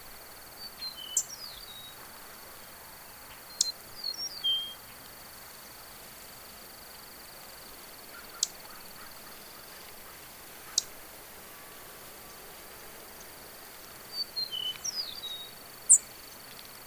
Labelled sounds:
Savannah Sparrow (Passerculus sandwichensis)
- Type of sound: call